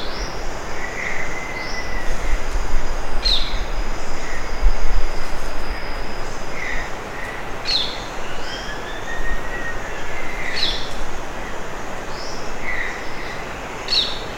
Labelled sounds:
Plain Parakeet (Brotogeris tirica)
- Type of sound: call